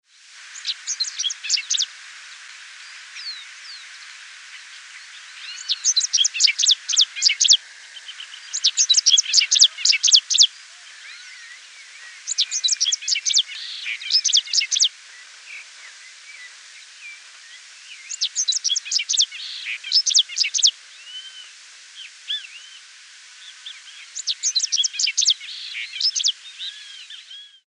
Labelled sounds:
Correndera Pipit (Anthus correndera)
- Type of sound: song
- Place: General Lavalle, Buenos Aires, Argentina
- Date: 2002-12-24